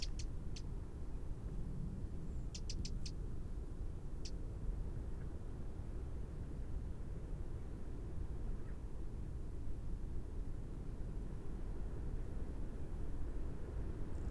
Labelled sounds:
Eurasian Wren (Troglodytes troglodytes)
- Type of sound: call
- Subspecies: troglodytes
- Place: Ryedale District, (near Helperthorpe), North Yorkshire, England, United Kingdom
- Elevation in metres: 90
- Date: 2020-02-01 08:28